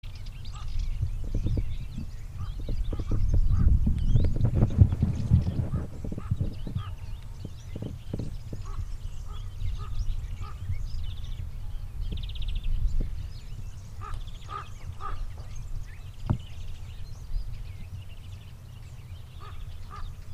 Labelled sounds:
Northern Raven (Corvus corax)
- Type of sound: flight call
- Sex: female, male
- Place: lora del río, sevilla, andalucía, Spain
- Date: 2014-03-15
- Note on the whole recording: A resident pair in fly. Mediterranean mixed forest with Pinus Pinea, Olea Europaea and Quercus Spp, with much bush of Mirtus Comunis, Cistus Spp and another species. La pareja residente en esta zona volando muy alto. Bosque mediterráneo de pinos, olivos y encinas con abundante matorral de mirto, jara y otras especies